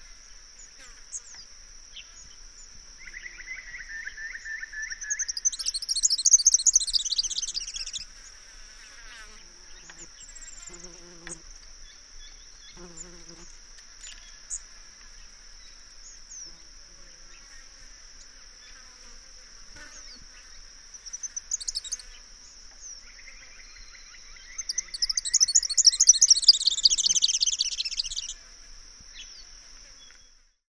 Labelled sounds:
Splendid Fairywren (Malurus splendens)
- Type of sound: song